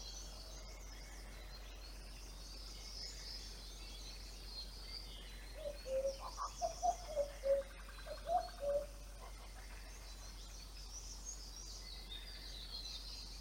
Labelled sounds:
Common Cuckoo (Cuculus canorus)